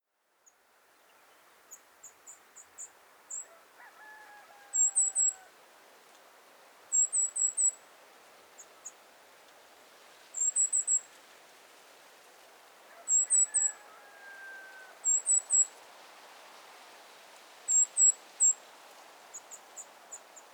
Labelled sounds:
Common Firecrest (Regulus ignicapilla)
- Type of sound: call, flight call
- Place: Mercantour National Park (near Breil-sur-Roya), Alpes-Maritimes, Provence-Alpes-Côte d'Azur, France
- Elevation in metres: 600
- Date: 2015-04-06 11:00